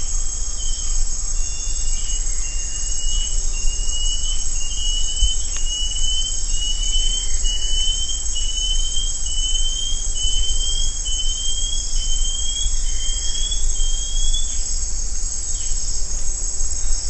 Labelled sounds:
Banded Antbird (Dichrozona cincta)
- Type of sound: Song